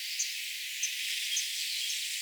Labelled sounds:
Arctic Warbler (Phylloscopus borealis)
- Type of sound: call
- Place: Baikal Ringing Station, Tankhoy, Irkutsk, Russian Federation
- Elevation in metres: 440
- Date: 2018-06-06 11:06